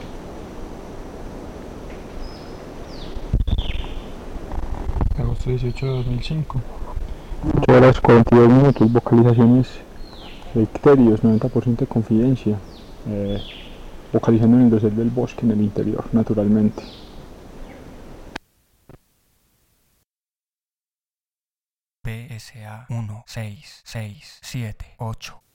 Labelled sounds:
White-capped Tanager (Sericossypha albocristata)
- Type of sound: song